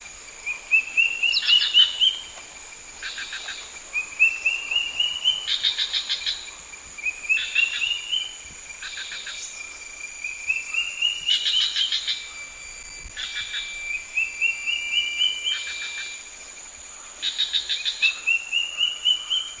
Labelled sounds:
Square-tailed Drongo-Cuckoo (Surniculus lugubris)
- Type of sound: song
- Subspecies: brachyurus
- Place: Panti Bird Sanctuary, Johor, Malaysia
- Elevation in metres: 30
- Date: 2014-07-19 09:30